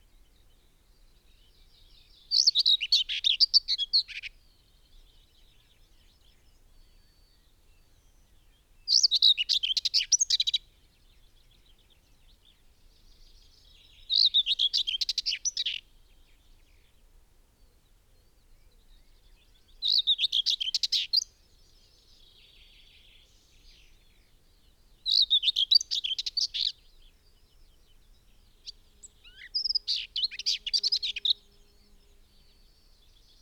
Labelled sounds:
Common Whitethroat (Curruca communis)
- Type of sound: song